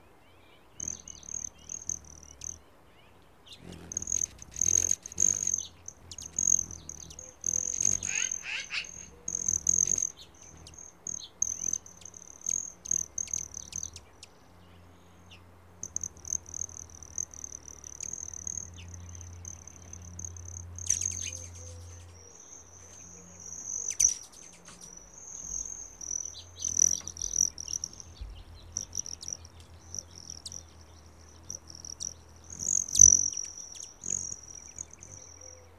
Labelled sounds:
Broad-tailed Hummingbird (Selasphorus platycercus)
- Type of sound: call, flight call
- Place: Lyons, Boulder County, Colorado, United States
- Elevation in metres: 1700
- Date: 2016-07-04 06:43
- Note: Several Broad-tailed Hummingbird flying in to feed at hummingbird feeder including interaction chits